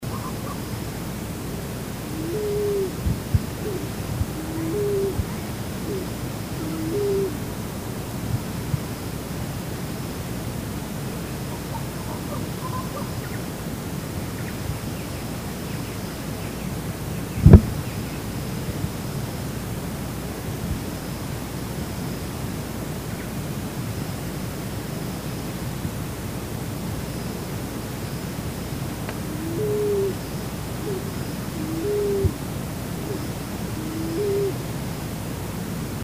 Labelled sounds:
Scaled Pigeon (Patagioenas speciosa)
- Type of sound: song
- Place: left bank of the Amazon River, Prainha, Pará state, Brazil
- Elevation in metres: 70
- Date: 2008-12-12 6:30